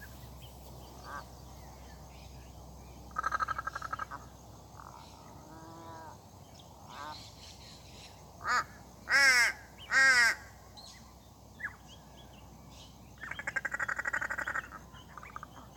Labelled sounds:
Torresian Crow (Corvus orru)